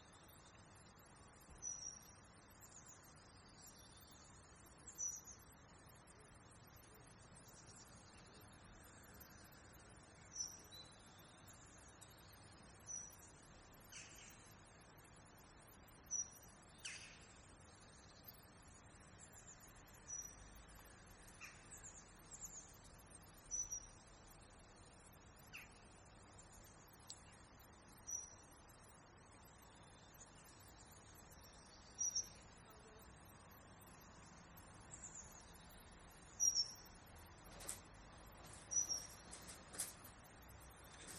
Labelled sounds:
Dunnock (Prunella modularis)
- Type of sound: call